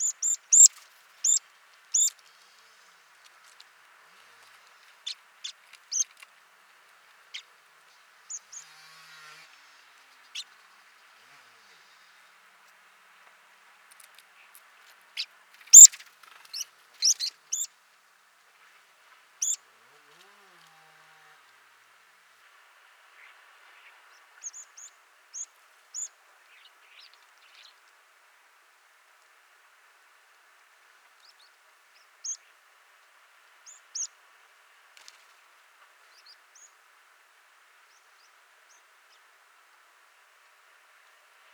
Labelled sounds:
European Rock Pipit (Anthus petrosus)